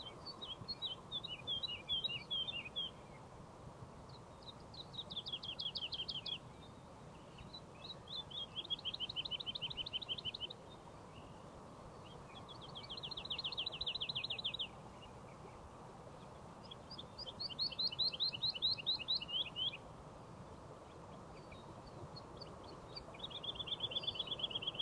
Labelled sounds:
Woodlark (Lullula arborea)
- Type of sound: song